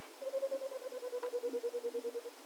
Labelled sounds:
White-browed Coucal (Centropus superciliosus)
- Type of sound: song
- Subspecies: superciliosus
- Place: Near Ol Tukai, Amboseli National Park, Kajiado County, Kenya
- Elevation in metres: 1100
- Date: 2017-04-18 18:06
- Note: Calling from top of dead tree stump. Recording extracted from camera video. Amplified and background noise below 200 kHz removed using Audacity